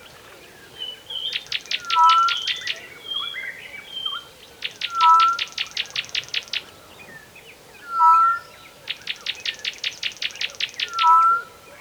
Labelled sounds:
Tropical Boubou (Laniarius major)